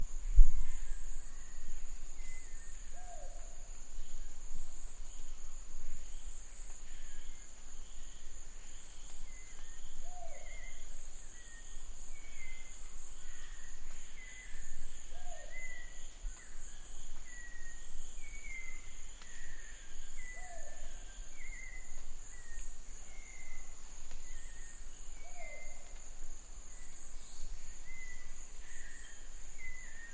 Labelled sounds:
Rufous-winged Ground Cuckoo (Neomorphus rufipennis)
- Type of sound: song
- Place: Iwokrama forest, Atta Harpy Eagle nest trail, Guyana
- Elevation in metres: 100
- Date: 2010-03-16 14:16